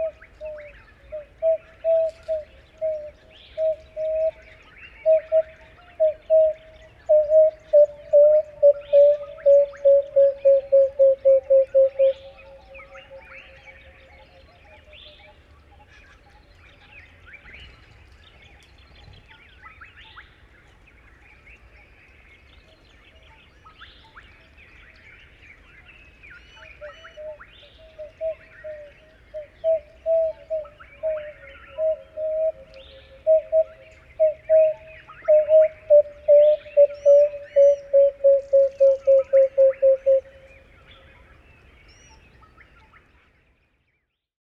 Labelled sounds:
Emerald-spotted Wood Dove (Turtur chalcospilos)
- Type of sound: song